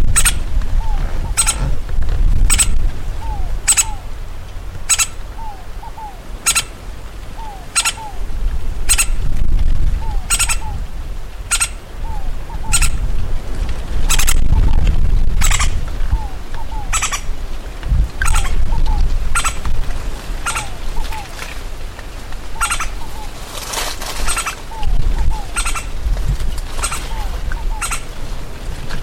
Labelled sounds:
Crimson-crested Woodpecker (Campephilus melanoleucos)
- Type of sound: song